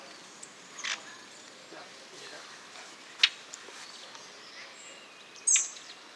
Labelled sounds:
Ring Ouzel (Turdus torquatus)
- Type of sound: "touk" calls, call, flight call, rolled calls
- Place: Lège-Cap-Ferret, Gironde, Nouvelle-Aquitaine, France
- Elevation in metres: 10
- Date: 2019-10-23 09:00